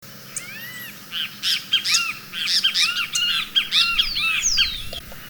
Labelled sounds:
Great Kiskadee (Pitangus sulphuratus)
- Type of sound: song
- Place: Piracicaba, São Paulo, Brazil
- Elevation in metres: 500
- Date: 2016-10-27 09:00